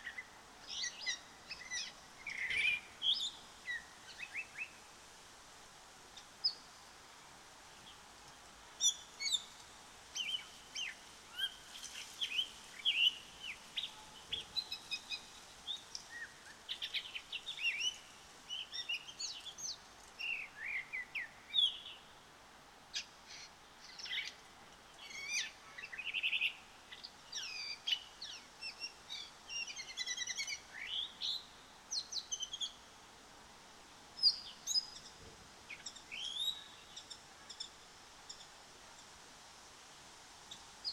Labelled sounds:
Chinese Blackbird (Turdus mandarinus)
- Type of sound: song